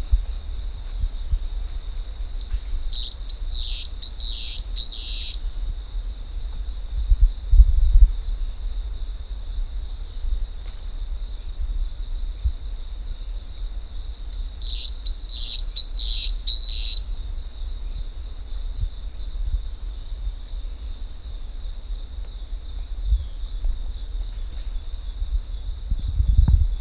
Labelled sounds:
Scaled Antbird (Drymophila squamata)